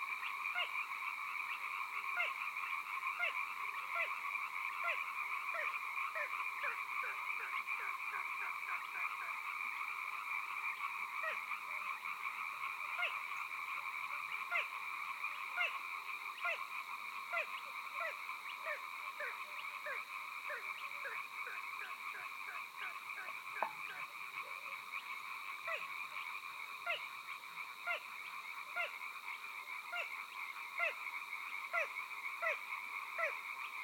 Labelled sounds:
Little Crake (Zapornia parva)
- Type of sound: song